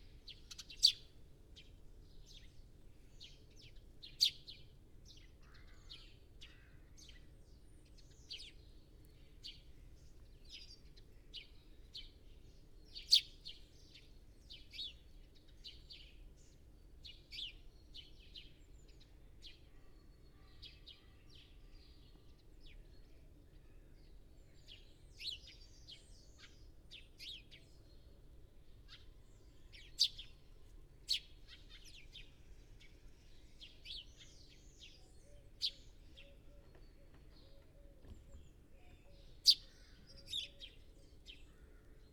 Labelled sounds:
Eurasian Tree Sparrow (Passer montanus)
- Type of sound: call